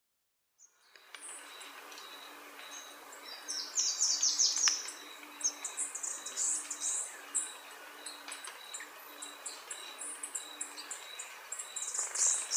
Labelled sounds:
Slate-throated Whitestart (Myioborus miniatus)
- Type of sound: call
- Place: Reserva Forestal el Palmar - Casa, Corregimiento de Juntas, Ibagué, Tolima, Colombia
- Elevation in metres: 2100
- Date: 2017-06-14 11:51